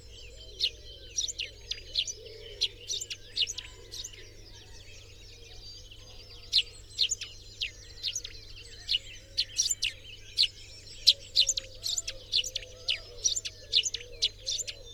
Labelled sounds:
Eurasian Tree Sparrow (Passer montanus)
- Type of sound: call